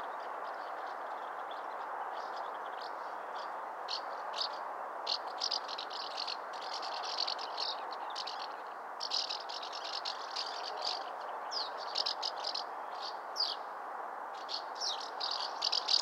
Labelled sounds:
Common House Martin (Delichon urbicum)
- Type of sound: flight call